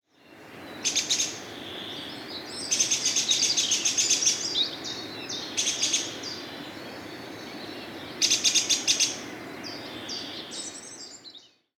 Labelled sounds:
Song Thrush (Turdus philomelos)
- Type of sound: alarm call
- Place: Berg Municipality, Jamtland County, Sweden
- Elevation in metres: 750
- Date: 2022-06-01 04:30